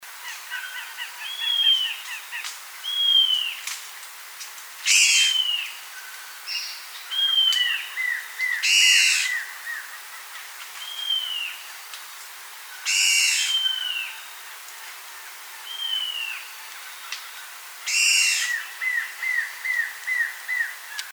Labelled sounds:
Tufted Antshrike (Mackenziaena severa)
- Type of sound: call, whistles
- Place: Brazil Intervales State Park. Carmo road, Brazil
- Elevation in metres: 600
- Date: 2002-08-13 12:32